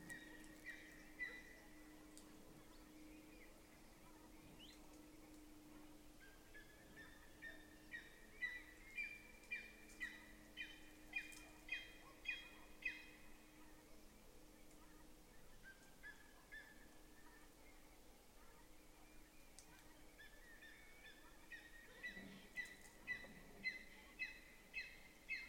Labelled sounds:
Greater Spotted Eagle (Clanga clanga)
- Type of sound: call